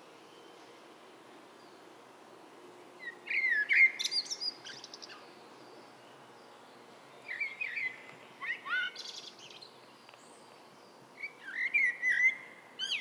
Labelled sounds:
Common Blackbird (Turdus merula)
- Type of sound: song